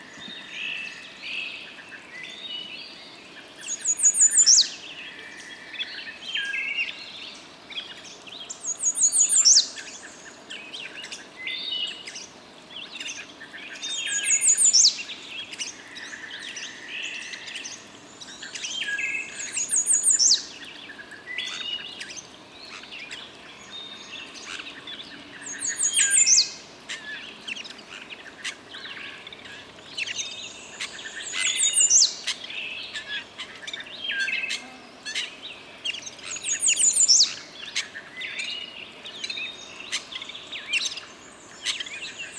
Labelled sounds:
American Redstart (Setophaga ruticilla)
- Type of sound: song
- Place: Cow Path Lane, Hollis, Hillsborough County, New Hampshire, United States
- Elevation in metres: 90
- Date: 2021-05-19 05:30